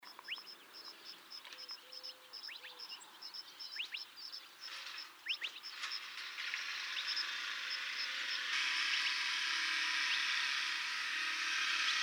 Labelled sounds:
Curve-billed Thrasher (Toxostoma curvirostre)
- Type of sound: call
- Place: Sunsites, Cochise County, Arizona, United States
- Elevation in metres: 1200
- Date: 2016-10-06 08:39